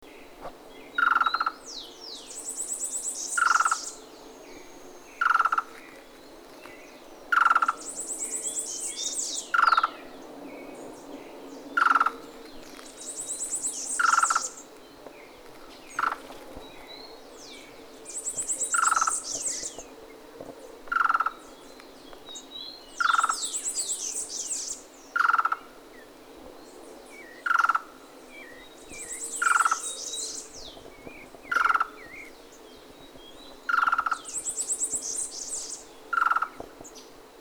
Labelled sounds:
Surucua Trogon (Trogon surrucura)
- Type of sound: alarm call
- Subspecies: surrucura
- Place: Botucatu, São Paulo, Brazil
- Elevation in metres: 850
- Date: 2016-12-17 06:30
- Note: FCF01892 - Fonoteca Casa da Floresta